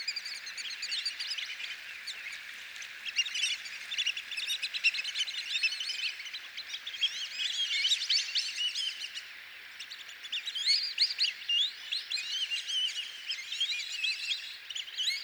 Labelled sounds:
Black-bellied Whistling Duck (Dendrocygna autumnalis)